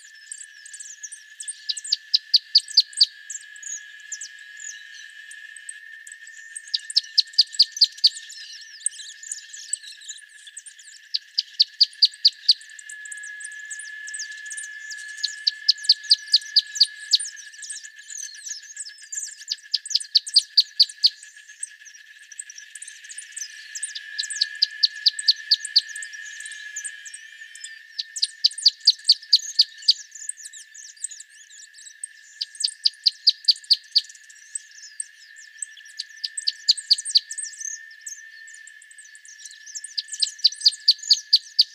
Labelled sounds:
Bolivian Earthcreeper (Tarphonomus harterti)